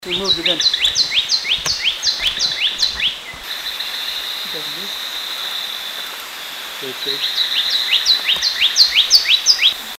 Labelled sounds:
Red-tailed Newtonia (Newtonia fanovanae)
- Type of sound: song
- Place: Andohahela National Park, Manangotsy, Madagascar
- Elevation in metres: 340
- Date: 2013-12-13 11:00